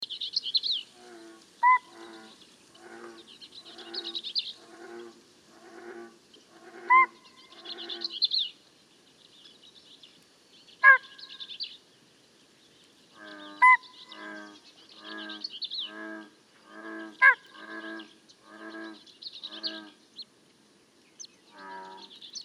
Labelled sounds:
Pied-billed Grebe (Podilymbus podiceps)
- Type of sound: alarm call, begging call
- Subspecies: podiceps
- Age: adult
- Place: San Bernardino National Wildlife Refuge, Cochise County, Arizona, United States
- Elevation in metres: 1100
- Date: 2020-07-22 12:38
- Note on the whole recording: warning or alarm call from breeding adult, probably the male, to three full-sized, long-since out of the nest young (the adults have started another nest, but are still involved with the young); warning or alarm probably directed at me, although it is a large pond and they did not choose to swim farther from me; a few high, piping calls from the juveniles; same bird(s) as recorded on other visits; interval shortened at 2:09